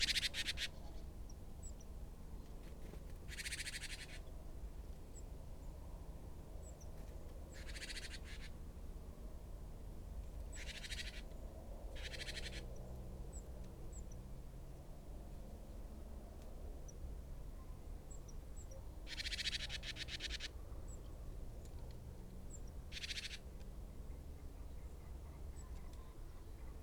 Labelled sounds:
Great Tit (Parus major)
- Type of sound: call
- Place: Ryedale District (near West Lutton), North Yorkshire, England, United Kingdom
- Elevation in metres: 100
- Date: 2015-11-30 08:10
- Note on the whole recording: Great tit call ... not filtered ... parabolic ... traffic noise